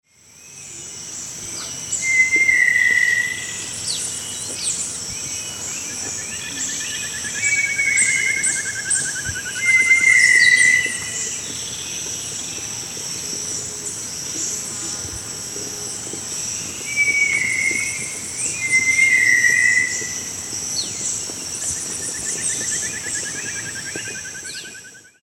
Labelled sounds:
Little Tinamou (Crypturellus soui)
- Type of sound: song
- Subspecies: harterti
- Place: Esmeraldas: Humedal de Yalare, Ecuador
- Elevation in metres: 20
- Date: 2002-02-16 8:35